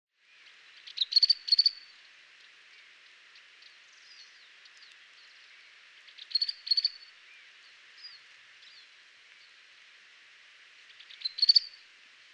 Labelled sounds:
Patagonian Forest Earthcreeper (Upucerthia saturatior)
- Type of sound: song
- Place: Termas de Chillan, VIII Región, Chile
- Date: 2018-12-01 20:00